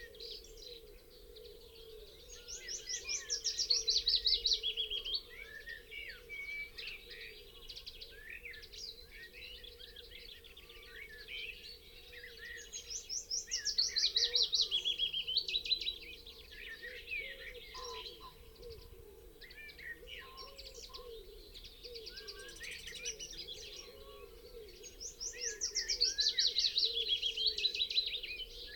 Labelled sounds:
Willow Warbler (Phylloscopus trochilus)
- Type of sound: song